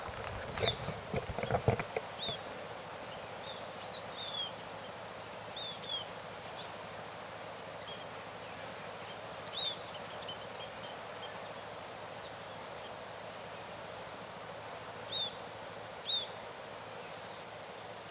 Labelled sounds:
Scaly-breasted Munia (Lonchura punctulata)
- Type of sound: call, flight call
- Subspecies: topela
- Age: adult
- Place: 武宣北部新江, Laibin, Guangxi, China
- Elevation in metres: 60
- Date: 2022-08-07 11:44
- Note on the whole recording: zoom F1+sgh6 recorded a little flock on the trees